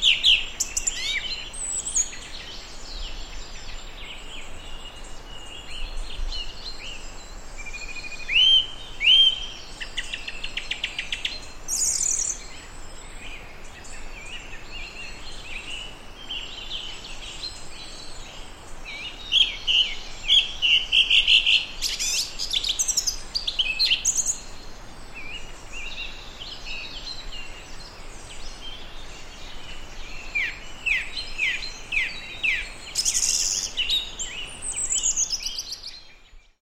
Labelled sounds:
Song Thrush (Turdus philomelos)
- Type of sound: song